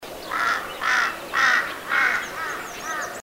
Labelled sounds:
Large-billed Crow (Corvus macrorhynchos)
- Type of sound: call
- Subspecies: intermedius
- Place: Bhimtal, Uttarakhand, India
- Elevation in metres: 1700
- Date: 2011-03-01
- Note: Himalayan Crow, think this is the lower limit of this species. Replaced by Indian Jungle Crow at lower altitudes